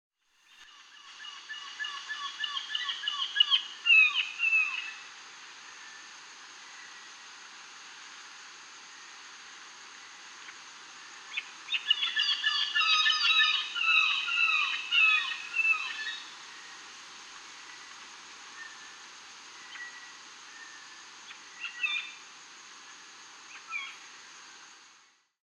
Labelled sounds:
Red-fan Parrot (Deroptyus accipitrinus)
- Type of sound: call
- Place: Brownsberg, Brokopondo, Suriname
- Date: 2014-03-20 10:00